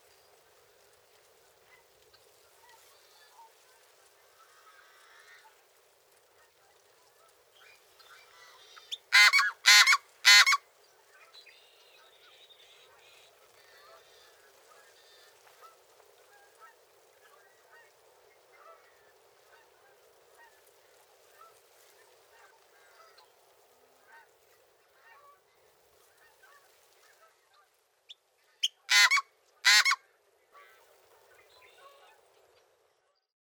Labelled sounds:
Yellow-headed Blackbird (Xanthocephalus xanthocephalus)
- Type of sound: song